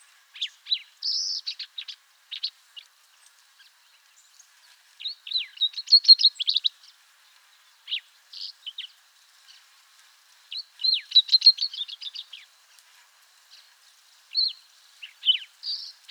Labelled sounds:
Green-tailed Towhee (Pipilo chlorurus)